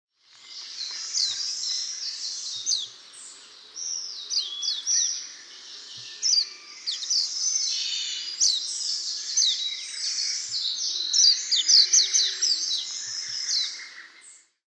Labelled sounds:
Warbling White-eye (Zosterops japonicus)
- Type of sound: call
- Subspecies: stejnegeri
- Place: Tairo-Ike, Miyakejima, Japan
- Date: 2015-05-22 7:00